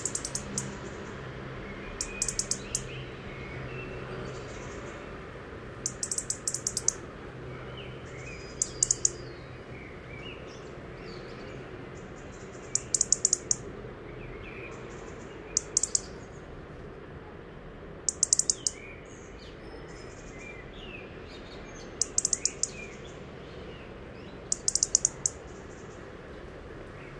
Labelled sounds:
European Robin (Erithacus rubecula)
- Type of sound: call